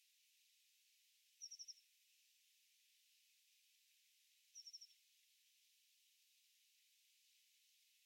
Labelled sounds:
Dunnock (Prunella modularis)
- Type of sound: call
- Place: Brensholmen, Tromsø, Troms, Norway
- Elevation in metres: 0
- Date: 2017-05-06 16:00
- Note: H5 Telinga, distant call